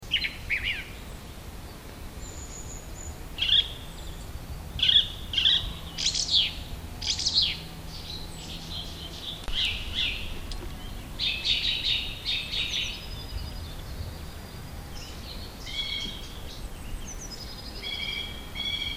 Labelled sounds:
Song Thrush (Turdus philomelos)
- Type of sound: song
- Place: Biscarrosse, Landes, Aquitaine, France
- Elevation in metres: 20
- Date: 2015-03-12 10:00
- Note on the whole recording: Wet area along a canal between two lakes in the pine forest. The bird was singing from a tall tree close to the water, flying sometimes from branch to branch between two phrases. Maybe a second bird sometimes in a farther area